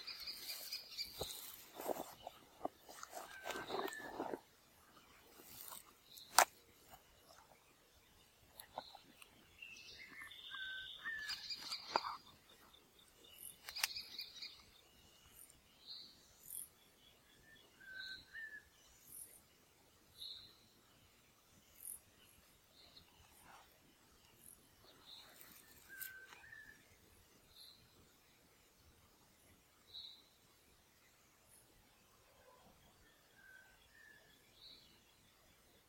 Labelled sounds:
American Kestrel (Falco sparverius)
- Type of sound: flight call